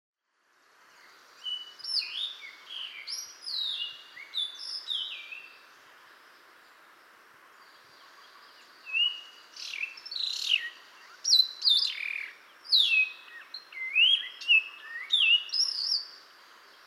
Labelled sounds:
Spot-throat (Modulatrix stictigula)
- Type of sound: song
- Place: Magamba forest reserve, Tanga, Tanzania
- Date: 2019-11-03 06:30
- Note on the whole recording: Song of two birds